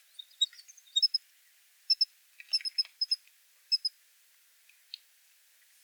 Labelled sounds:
Royal Tern (Thalasseus maximus)
- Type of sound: call
- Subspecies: maximus
- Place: Topolobampo, Ahome, Sinaloa, Mexico
- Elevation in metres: 40
- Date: 2020-03-24 08:00